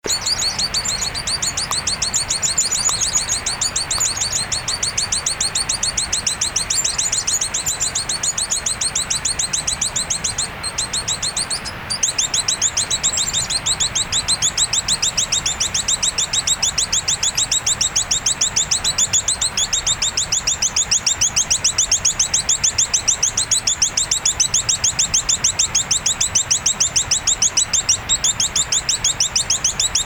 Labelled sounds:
Thorn-tailed Rayadito (Aphrastura spinicauda)
- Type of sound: alarm call, call
- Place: Cascadas Nivinco, Los Lagos, Neuquén, Argentina
- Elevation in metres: 900
- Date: 2019-01-13 12:00
- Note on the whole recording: Multiple individuals foraging together in mixed Nothofagus/bamboo forest, about 10ft away, apparently alarming at our proximity